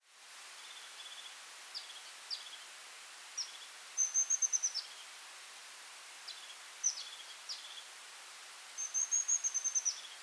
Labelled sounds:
European Crested Tit (Lophophanes cristatus)
- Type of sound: call, song
- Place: Verrayes, Valle d'Aosta, Valle d'Aosta, Italy
- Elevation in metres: 1800
- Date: 2021-03-02 09:54